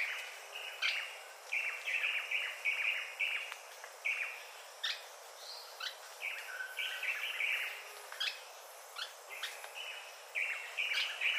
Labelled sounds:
Ochre-bellied Flycatcher (Mionectes oleagineus)
- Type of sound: call